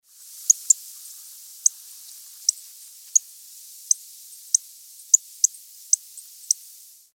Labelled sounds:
Bay-capped Wren-Spinetail (Spartonoica maluroides)
- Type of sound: song
- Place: Puente Barral, 25 de Mayo, Buenos Aires, Argentina
- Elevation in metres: 25
- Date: 2006-02-17